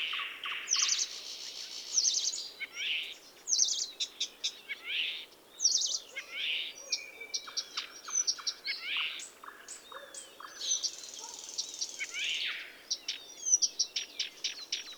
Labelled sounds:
Blyth's Reed Warbler (Acrocephalus dumetorum)